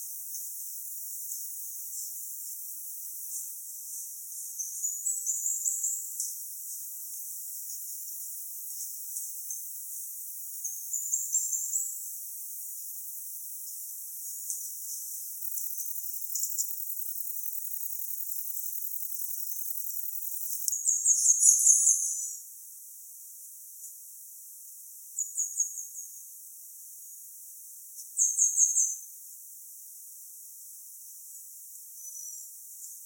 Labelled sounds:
Plain Flowerpecker (Dicaeum minullum)